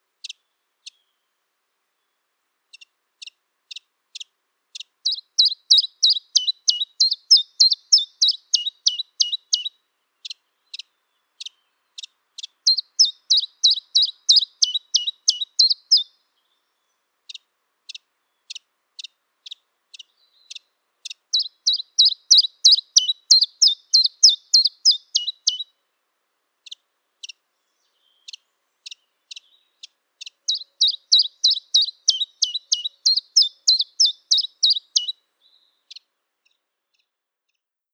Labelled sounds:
Common Chiffchaff (Phylloscopus collybita)
- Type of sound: song